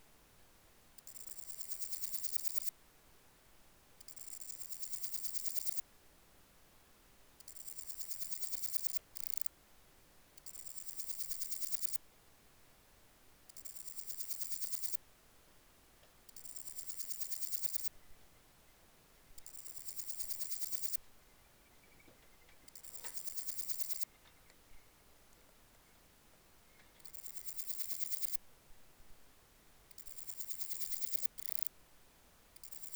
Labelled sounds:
Panaitoliko Greek Bush-cricket (Parnassiana panaetolikon)
- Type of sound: calling song